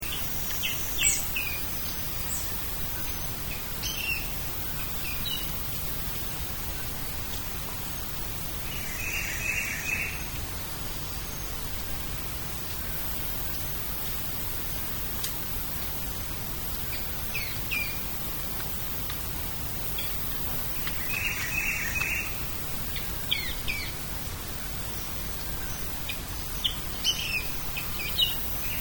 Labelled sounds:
Serra do Mar Tyrant-Manakin (Neopelma chrysolophum)
- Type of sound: song
- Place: Parque Estadual Intervales, SP, Brazil
- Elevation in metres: 630
- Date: 2005-12-10 15:45
- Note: from secondary growth